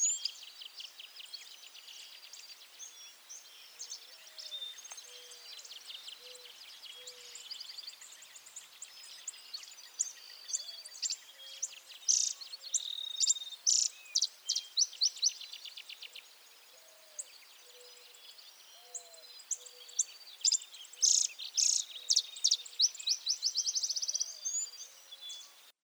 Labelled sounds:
Botteri's Sparrow (Peucaea botterii)
- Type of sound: song